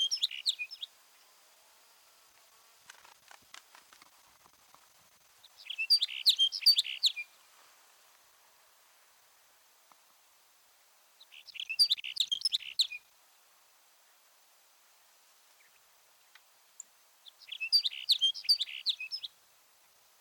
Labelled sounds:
Bell's Sparrow (Artemisiospiza belli)
- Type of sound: song